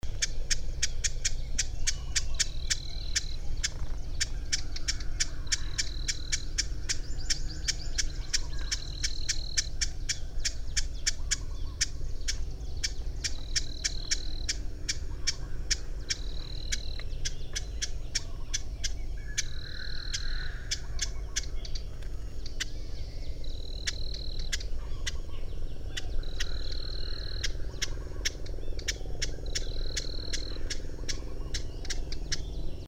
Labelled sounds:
Lanceolated Warbler (Locustella lanceolata)
- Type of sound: call
- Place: Tmat Boey, Preah Vihear Province, Cambodia
- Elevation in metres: 70
- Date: 2016-12-24 08:00